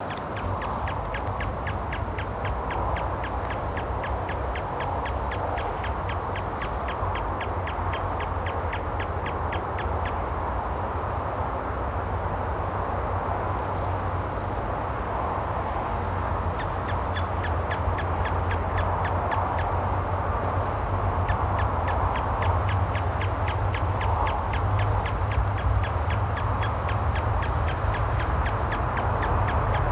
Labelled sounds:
Southern White-fringed Antwren (Formicivora grisea)
- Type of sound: call
- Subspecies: grisea
- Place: RVS Mata do Buraquinho, João Pessoa, Paraíba, Brazil
- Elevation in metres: 20
- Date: 2017-08-20 05:55